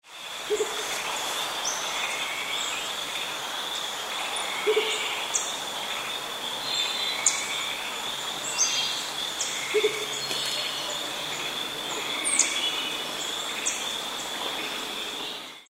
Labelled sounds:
Andean Motmot (Momotus aequatorialis)
- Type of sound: call
- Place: PRN Barbas-Bremen // Circuito Turistico Sur Oriente, Pereira, Risaralda, Colombia
- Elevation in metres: 2000
- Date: 2019-02-12 07:00